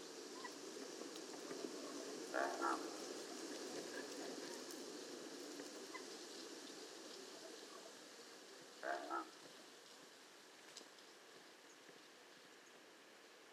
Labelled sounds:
Northern Raven (Corvus corax)
- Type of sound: call